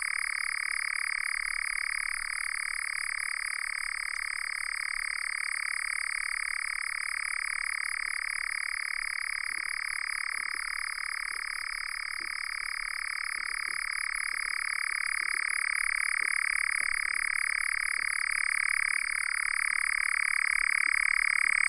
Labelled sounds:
Long-tailed Nightjar (Caprimulgus climacurus)
- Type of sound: song